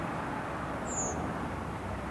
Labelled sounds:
Redwing (Turdus iliacus)
- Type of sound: flight call, nocturnal flight call
- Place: Münster, Münster, Nordrhein-Westfalen, Germany
- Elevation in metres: 60
- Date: 2019-10-23 22:00